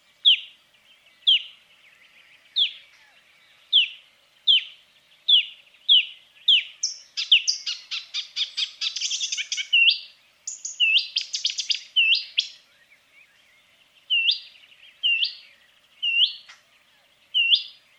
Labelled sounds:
Marsh Warbler (Acrocephalus palustris)
- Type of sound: song